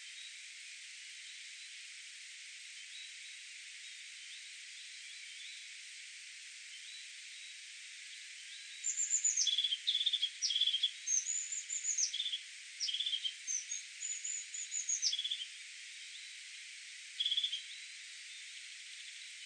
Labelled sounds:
European Crested Tit (Lophophanes cristatus)
- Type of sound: call